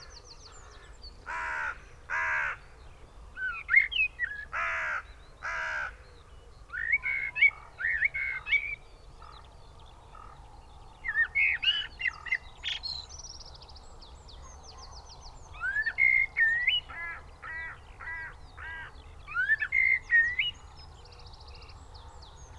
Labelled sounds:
Common Blackbird (Turdus merula)
- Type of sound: song
- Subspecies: merula
- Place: Great Britain (near Helperthorpe), North Yorkshire, England, United Kingdom
- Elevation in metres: 80
- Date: 2019-03-22 06:05
- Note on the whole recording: Blackbird song ... not filtered ... SASS used as front line mic ... background noise ... taken from extended recording